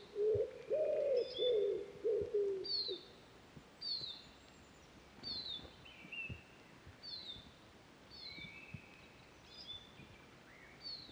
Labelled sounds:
Common Wood Pigeon (Columba palumbus)
- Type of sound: song